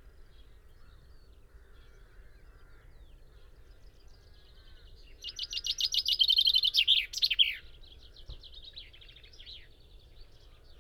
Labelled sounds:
Common Chaffinch (Fringilla coelebs)
- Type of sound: song